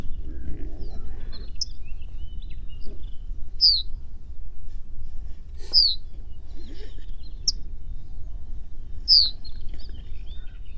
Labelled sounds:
Pine Bunting (Emberiza leucocephalos)
- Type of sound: call
- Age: adult
- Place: Bogdain Khid, Bayanzu'rx, Ulaanbaatar, Mongolia
- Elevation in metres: 1700
- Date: 2023-05-22 05:45